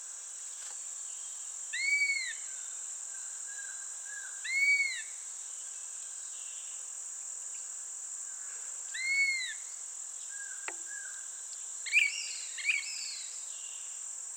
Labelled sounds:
Dusky-capped Flycatcher (Myiarchus tuberculifer)
- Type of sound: call
- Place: track to peak nr Quetzal camp, El Triunfo, Mexico
- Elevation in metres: 2300
- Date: 2022-03-23 08:00